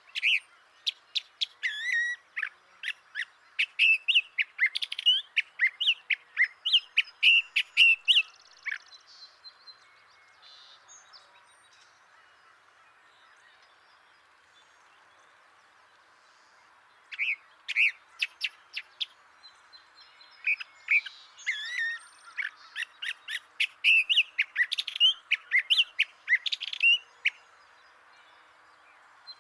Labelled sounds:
California Thrasher (Toxostoma redivivum)
- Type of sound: song